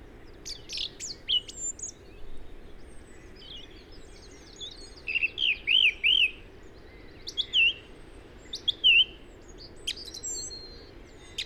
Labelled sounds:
Song Thrush (Turdus philomelos)
- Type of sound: song